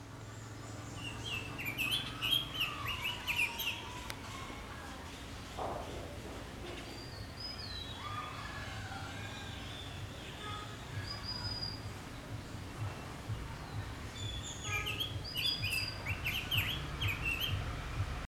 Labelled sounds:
Summer Tanager (Piranga rubra)
- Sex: male
- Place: Monjarás, Marcovia, Choluteca, Honduras
- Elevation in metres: 10
- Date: 2013-02-25 17:00